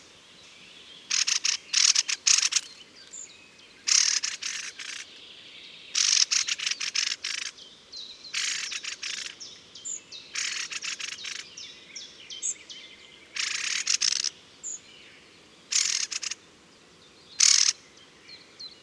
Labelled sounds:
Mistle Thrush (Turdus viscivorus)
- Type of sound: alarm call
- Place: Valles pagasts, Latvia
- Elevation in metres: 40
- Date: 2006-06-11 07:38